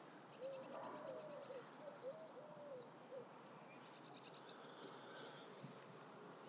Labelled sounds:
Eurasian Collared Dove (Streptopelia decaocto)
- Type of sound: call
- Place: Bobingen / Schwettinger -in Bayern, Germany
- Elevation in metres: 516
- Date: 2022-02-04